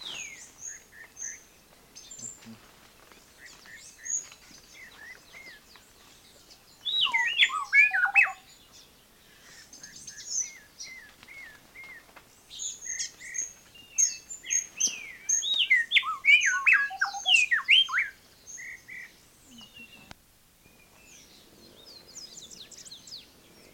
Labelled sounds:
Black-bellied Wren (Pheugopedius fasciatoventris)
- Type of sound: duet